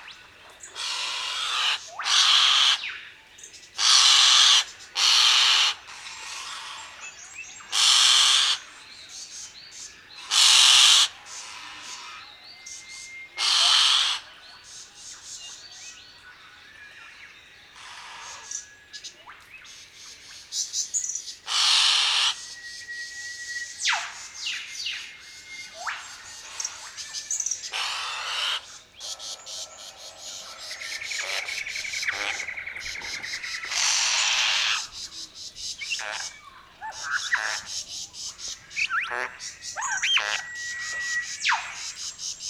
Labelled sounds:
Satin Bowerbird (Ptilonorhynchus violaceus)
- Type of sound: call